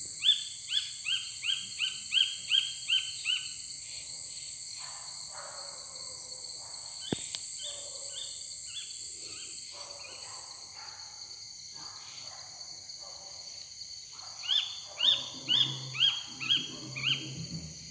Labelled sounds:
Yellow-spotted Honeyeater (Meliphaga notata)
- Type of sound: call, drumming
- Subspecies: mixta
- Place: Black Mountain Road, Kuranda, Australia
- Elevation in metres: 340
- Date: 2019-12-28 18:38